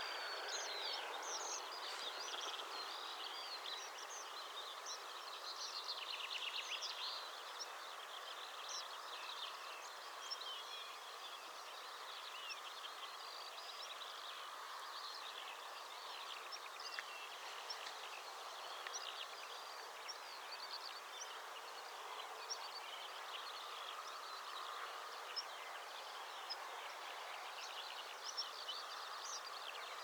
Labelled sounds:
Tree Pipit (Anthus trivialis)